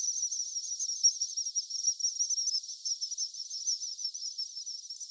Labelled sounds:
Little Bustard (Tetrax tetrax)
- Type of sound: flight call
- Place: Berre-l'Étang, Bouches-du-Rhone, Provence-Alpes-Côte d'Azur, France
- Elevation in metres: 30
- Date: 2018-11-26 15:00